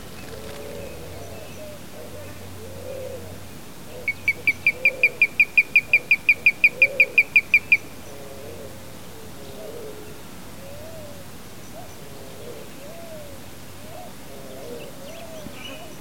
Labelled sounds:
Olive-crowned Crescentchest (Melanopareia maximiliani)
- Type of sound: song